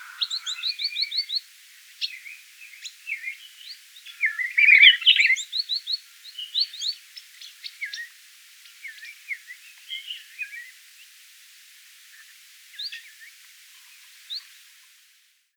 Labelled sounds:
Red-billed Firefinch (Lagonosticta senegala)
- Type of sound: call
- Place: Klerksdorp (near Orkney), Northern Free State, Free State, South Africa
- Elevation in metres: 1300
- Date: 2019-05-19 14:00
- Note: Small flock foraging in dense growth next to road